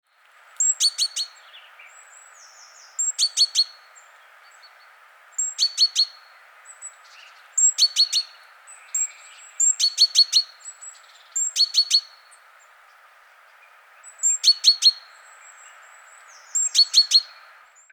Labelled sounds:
Great Tit (Parus major)
- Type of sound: call
- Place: Gmina Lipowiec Kościelny, Mława County, Masovian Voivodeship, Poland
- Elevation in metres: 160
- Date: 2014-03-18 12:30